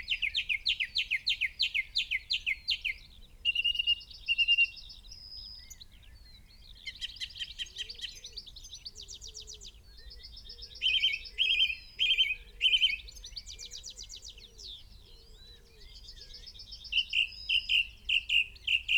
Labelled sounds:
Song Thrush (Turdus philomelos)
- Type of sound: song